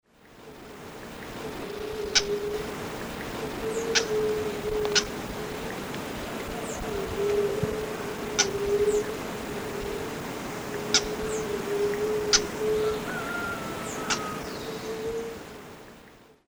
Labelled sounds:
Rufous-necked Foliage-gleaner (Syndactyla ruficollis)
- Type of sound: call
- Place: Loja: Cerro Motilón N of Celica, Ecuador
- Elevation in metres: 2500